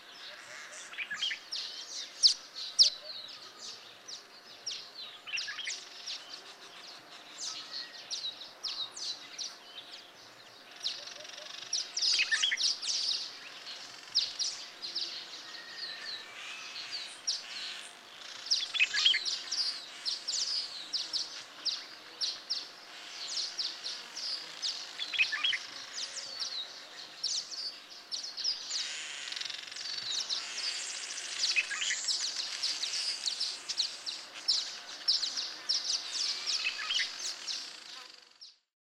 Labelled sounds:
Southern Masked Weaver (Ploceus velatus)